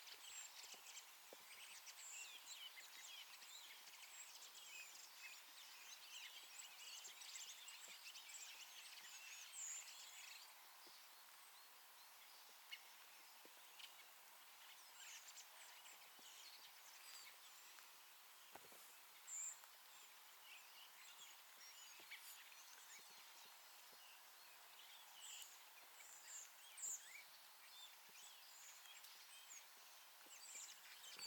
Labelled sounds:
Redwing (Turdus iliacus)
- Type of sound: alarm call, flight call, song
- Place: Groningen, Groningen, Groningen, Netherlands
- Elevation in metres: 0
- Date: 2023-02-02 11:00
- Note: Group of Redwing (sub)singing in the rain